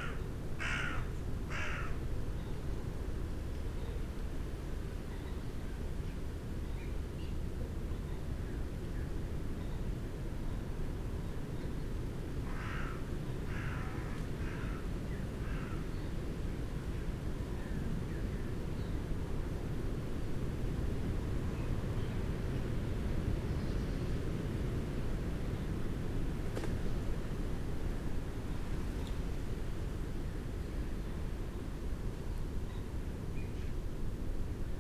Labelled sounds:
Common Pheasant (Phasianus colchicus)